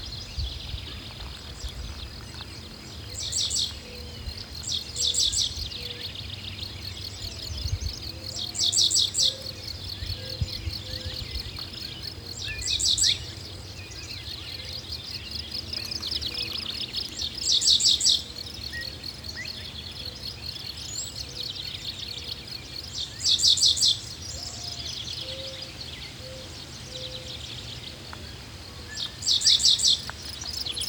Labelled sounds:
Dickcissel (Spiza americana)
- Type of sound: song